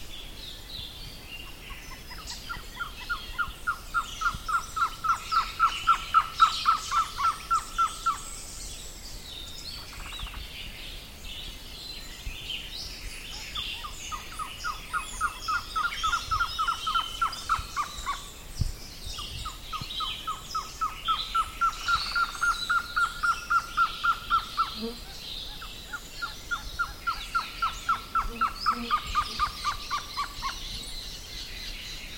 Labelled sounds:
Surucua Trogon (Trogon surrucura)
- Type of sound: song
- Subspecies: surrucura
- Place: Ilhabela, São Paulo, Brazil
- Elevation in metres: 190
- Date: 2012-09-06 13:30